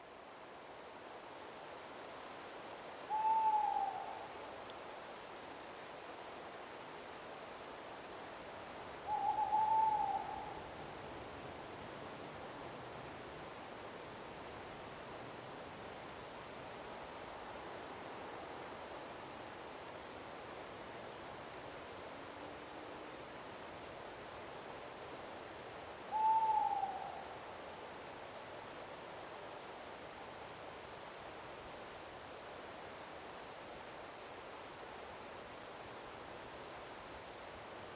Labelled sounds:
Tawny Owl (Strix aluco)
- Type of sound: song
- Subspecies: aluco
- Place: Route forestière, Thoiry, Ain, France
- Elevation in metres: 1100
- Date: 2014-04-16 21:00